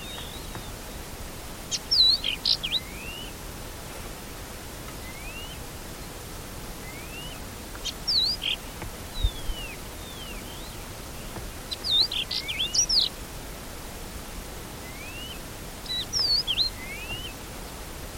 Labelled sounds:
Sabota Lark (Calendulauda sabota)